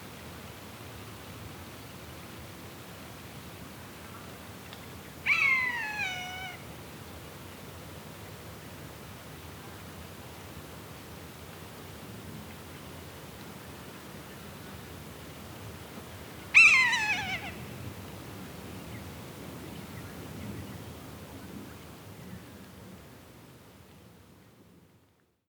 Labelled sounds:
Common Buzzard (Buteo buteo)